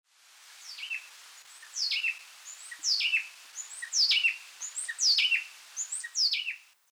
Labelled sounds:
Grey-breasted Wood Wren (Henicorhina leucophrys)
- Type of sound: song
- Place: Cotopaxi (Caripero Project area), Ecuador
- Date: 1998-03-29